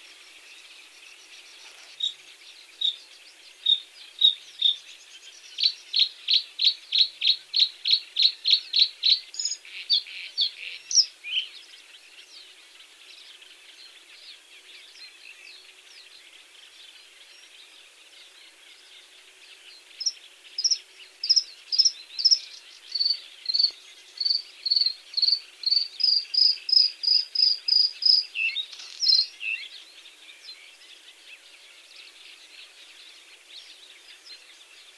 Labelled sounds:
Bluethroat (Luscinia svecica)
- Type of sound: song